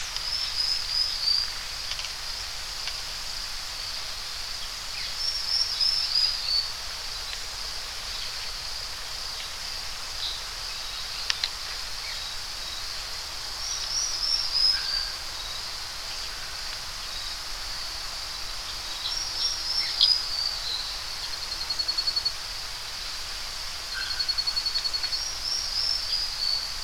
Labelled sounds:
Squamate Antbird (Myrmoderus squamosus)